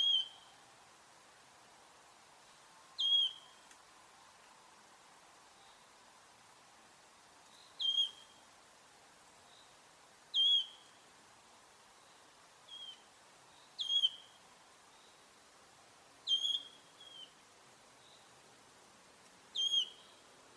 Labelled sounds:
Wood Warbler (Phylloscopus sibilatrix)
- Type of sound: call